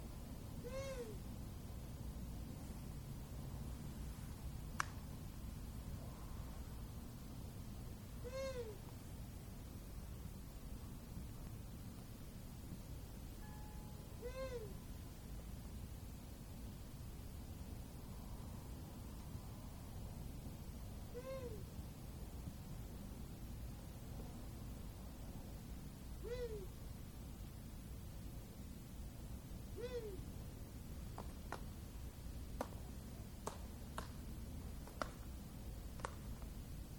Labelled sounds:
Long-eared Owl (Asio otus)
- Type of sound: song
- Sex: female
- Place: Region Hannover (near Uetze), Niedersachsen, Germany
- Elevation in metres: 50
- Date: 2022-03-13 21:50
- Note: Tascam DR-05X